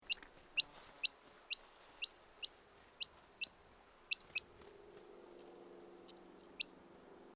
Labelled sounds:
Solitary Sandpiper (Tringa solitaria)
- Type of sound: alarm call, flight call
- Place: McCarthy Road, United States
- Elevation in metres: 1400
- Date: 2015-07-18 16:30
- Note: Natural vocalizations from an adult perched on a short snag along the edge of a bog and acting defensive. Recording not modified